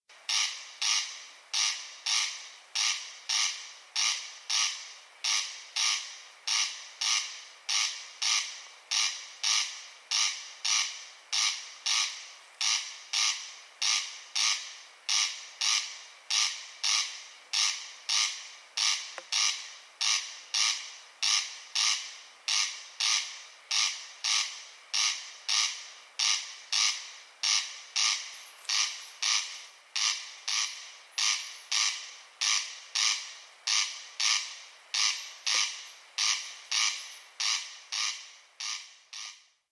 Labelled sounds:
Corn Crake (Crex crex)
- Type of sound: song
- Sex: male
- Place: Janowo, Nidzica County, Warminsko-Mazurskie, Poland
- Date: 2012-06-06 02:30
- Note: Habitat: swampy clearing in the forest - about 0.4 hectares